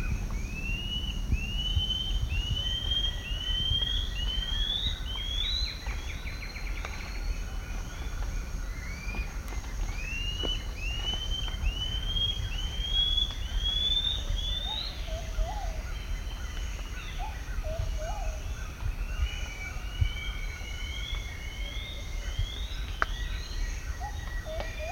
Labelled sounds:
Common Scale-backed Antbird (Willisornis poecilinotus)
- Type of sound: song